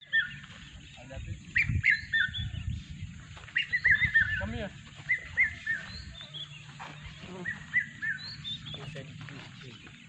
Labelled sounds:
Red-chested Cuckoo (Cuculus solitarius)
- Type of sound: song
- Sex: male
- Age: adult
- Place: Mererani, Kudu hills, Arusha Region, Tanzania
- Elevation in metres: 950
- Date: 2022-02-07 11:12